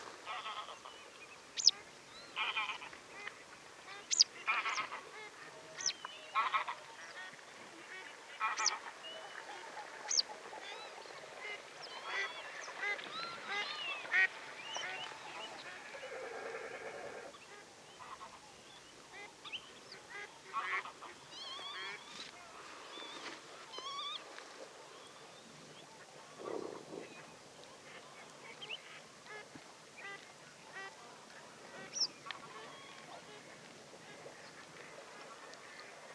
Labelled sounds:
Citrine Wagtail (Motacilla citreola)
- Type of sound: flight call
- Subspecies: citreola
- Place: Zavkhan, Uvs, Mongolia
- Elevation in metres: 1100
- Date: 2022-09-05 18:30